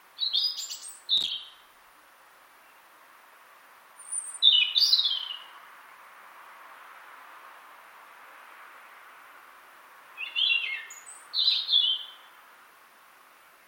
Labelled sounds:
European Robin (Erithacus rubecula)
- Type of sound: song